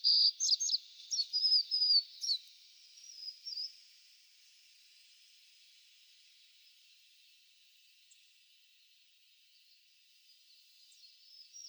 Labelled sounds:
Townsend's Warbler (Setophaga townsendi)